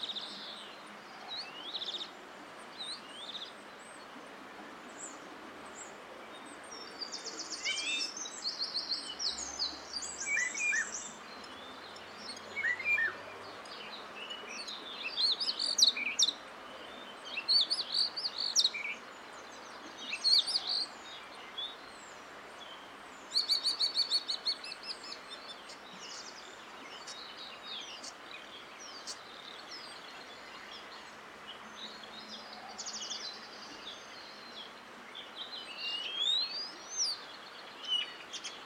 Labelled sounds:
Common Starling (Sturnus vulgaris)